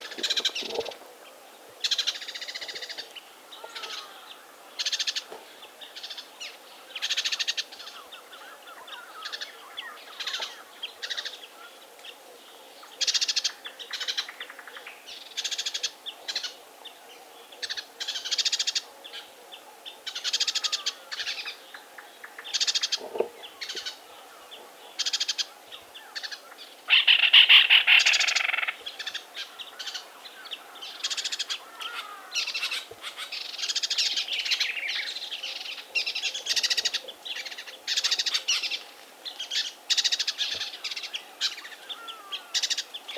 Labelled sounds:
Whistling Cisticola (Cisticola lateralis)
- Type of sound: call
- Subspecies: lateralis
- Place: Bouna, Savanes, Ivory Coast
- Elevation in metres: 200
- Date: 2018-01-24 06:30
- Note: several birds feeding at the edge of burnt savannah grassland, the short kip-notes probably from village weavers nearby, not sure whether the loud call starting at 0:26 is also of this species or something else